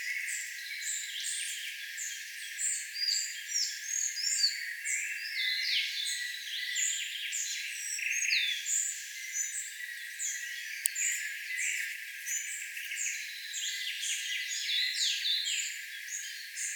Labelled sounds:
Collared Flycatcher (Ficedula albicollis)